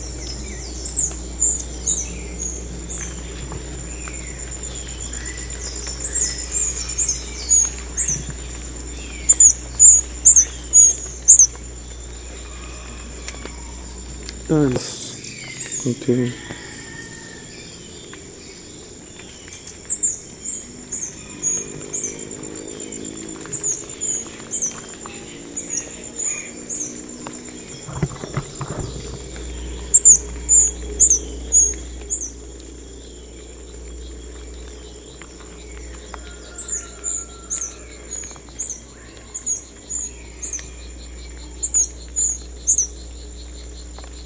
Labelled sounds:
Rufous-tailed Hummingbird (Amazilia tzacatl)
- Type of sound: song